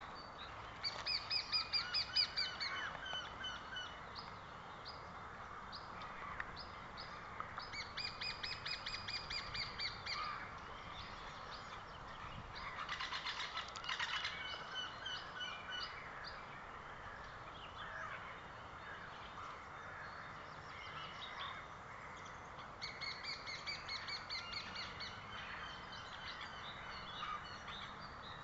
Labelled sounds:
Lesser Spotted Woodpecker (Dryobates minor)
- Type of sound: song
- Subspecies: kamtschatkensis
- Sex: male
- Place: Cheboksary, gorod Cheboksary, Chuvashia, Russian Federation
- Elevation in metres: 130
- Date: 2013-04-20 11:00
- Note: Small white-backed woodpecker